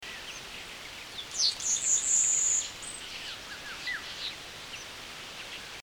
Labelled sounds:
Red-headed Weaver (Anaplectes rubriceps)
- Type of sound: call
- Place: Dzalanyama Forest Reserve, Lilongwe, Central Region, Malawi
- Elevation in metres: 1200
- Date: 2023-09-24